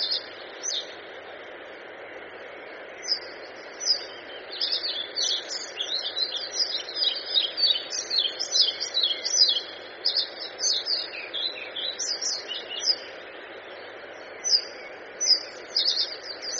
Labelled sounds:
European Pied Flycatcher (Ficedula hypoleuca)
- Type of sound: song